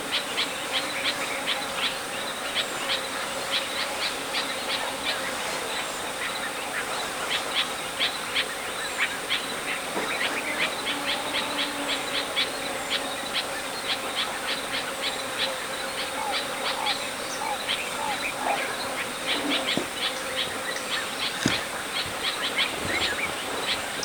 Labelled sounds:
Dark-capped Bulbul (Pycnonotus tricolor)
- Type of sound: call
- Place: Udekwa Ranger post, Udzungwa mts, Tanzania
- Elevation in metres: 1449
- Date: 2018-10-31 06:19